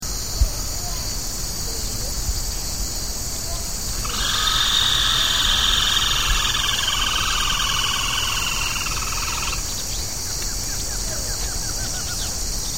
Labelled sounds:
Rufous-sided Crake (Laterallus melanophaius)
- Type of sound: song
- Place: Estancia Las Madres, Santa Cruz, Bolivia
- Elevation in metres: 500
- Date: 1994-03-10 18:15